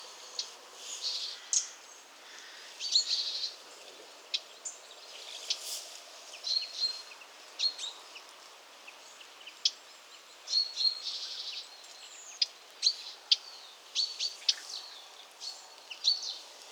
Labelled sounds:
Radde's Warbler (Phylloscopus schwarzi)
- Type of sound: call
- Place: Héliport CROSS Gris Nez (near Audinghen), Pas-de-Calais, Hauts-de-France, France
- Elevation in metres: 50
- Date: 2021-10-16 08:00